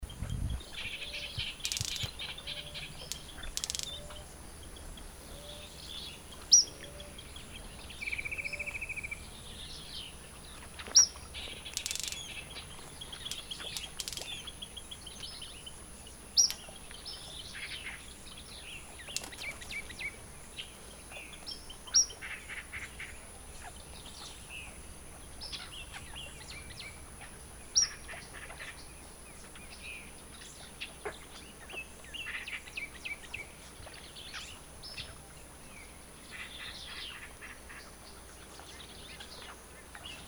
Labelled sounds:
Vermilion Flycatcher (Pyrocephalus obscurus)
- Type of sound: call
- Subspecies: flammeus
- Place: San Bernardino National Wildlife Refuge, Cochise County, Arizona, United States
- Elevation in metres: 1100
- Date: 2012-07-23 11:16
- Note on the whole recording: courtship interactions, with bill rattle (I think that is what it is), twittering interaction calls, regular single calls; this would be for a second or third nesting